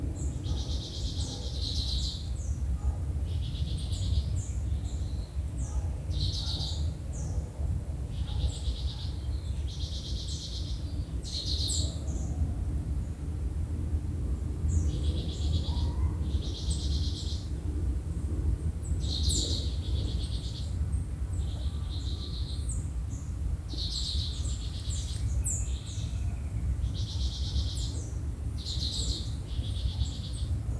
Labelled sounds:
Chestnut-bellied Euphonia (Euphonia pectoralis)
- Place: PE da Cantareira - Núcleo Cabuçu, Brazil
- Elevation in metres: 800
- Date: 2021-07-23 11:10